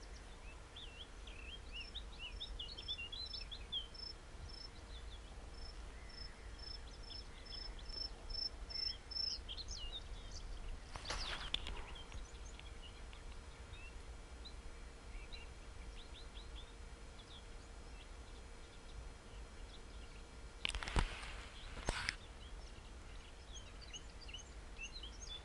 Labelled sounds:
Bluethroat (Luscinia svecica)
- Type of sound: song
- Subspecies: cyanecula
- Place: Gmina Zator (near Spytkowice), Powiat oświęcimski, Małopolskie, Poland
- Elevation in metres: 220
- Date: 2022-04-14 10:10